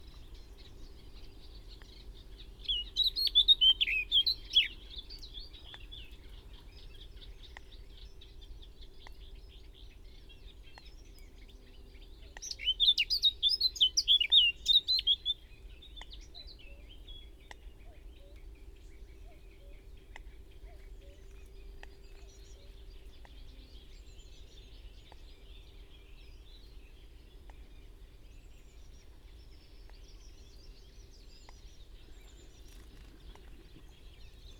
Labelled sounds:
Eurasian Blackcap (Sylvia atricapilla)
- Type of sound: song
- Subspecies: atricapilla
- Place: Mendip District, (near Westhay), Somerset, England, United Kingdom
- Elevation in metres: 0
- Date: 2019-04-26 14:08
- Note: Blackcap song ... not filtered ... parabolic ... background noise ... hail